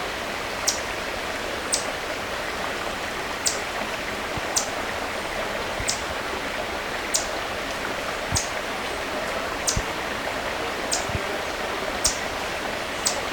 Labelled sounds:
Outcrop Sabrewing (Campylopterus calcirupicola)
- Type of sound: call